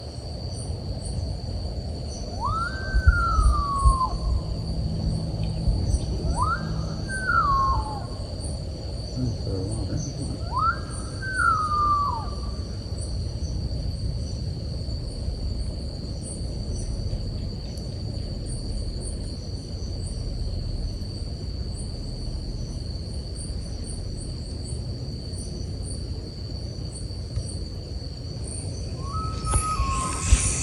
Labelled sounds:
Philippine Eagle-Owl (Bubo philippensis)
- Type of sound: call
- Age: adult
- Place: Morong, Bataan, Central Luzon, Philippines
- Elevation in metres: 120
- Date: 2024-02-29 10:30